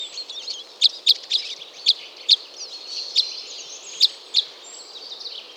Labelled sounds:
Red Crossbill (Loxia curvirostra)
- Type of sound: flight call
- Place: Saint-Léger-en-Yvelines, Yvelines, Île-de-France, France
- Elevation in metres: 130
- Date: 2021-02-21 08:00